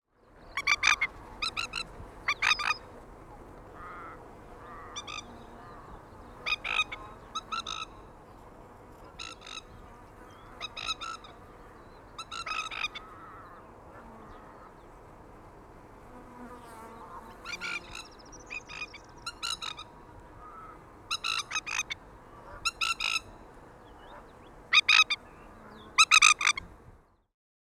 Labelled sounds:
Masked Lapwing (Vanellus miles)
- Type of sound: call
- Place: Ansons Bay, Break O'Day Council, Tasmania, Australia
- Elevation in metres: 10
- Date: 2020-11-21 07:30